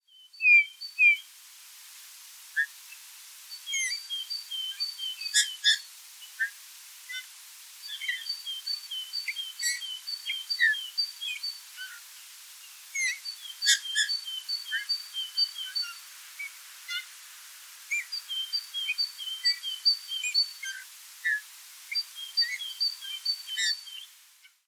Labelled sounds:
Eurasian Bullfinch (Pyrrhula pyrrhula)
- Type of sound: song
- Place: Sør-Fron, Oppland, Norway
- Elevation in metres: 800
- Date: 2017-03-25 09:00